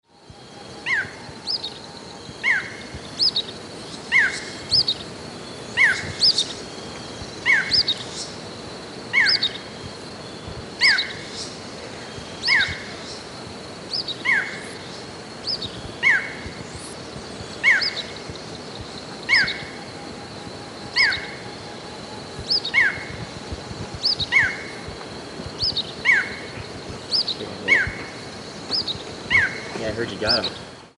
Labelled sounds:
Barred Forest Falcon (Micrastur ruficollis)
- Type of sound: dawn song
- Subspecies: zonothorax
- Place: Napo: km 11.6 Narupa-Loreto road, Ecuador
- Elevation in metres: 1350
- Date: 1996-08-26 6:00